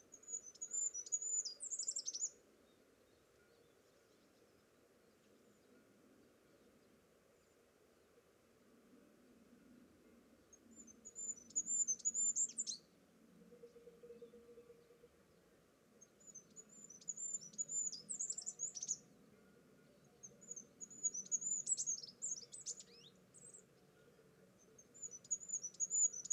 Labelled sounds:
Goldcrest (Regulus regulus)